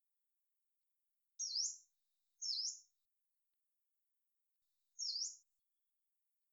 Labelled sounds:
Yellow-browed Warbler (Phylloscopus inornatus)
- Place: Beaucouzé, Maine-et-Loire, Pays de la Loire, France
- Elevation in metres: 30
- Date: 2019-11-10 16:00